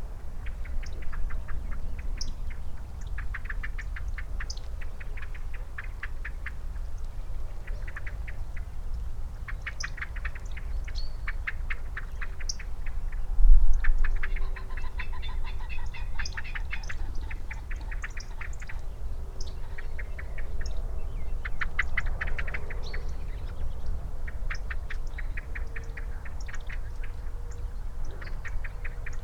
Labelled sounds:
Common Blackbird (Turdus merula)